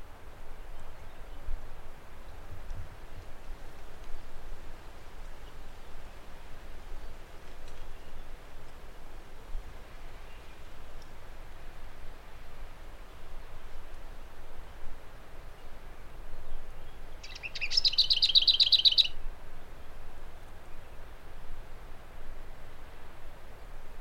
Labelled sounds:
Lesser Whitethroat (Curruca curruca)